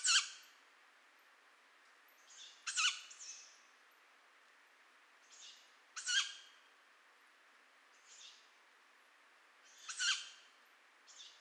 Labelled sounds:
Tawny Owl (Strix aluco)
- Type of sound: begging call